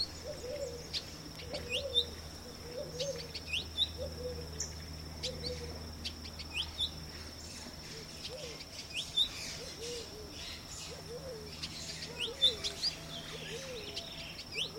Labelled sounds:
Red-billed Firefinch (Lagonosticta senegala)
- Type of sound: song
- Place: Buffalo Springs and Samburu Reserves, Isiolo, Kenya
- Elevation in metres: 850
- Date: 2015-04-05 08:30